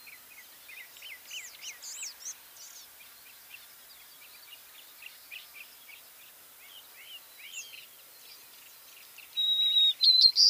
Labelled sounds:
White-crowned Sparrow (Zonotrichia leucophrys)
- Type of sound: song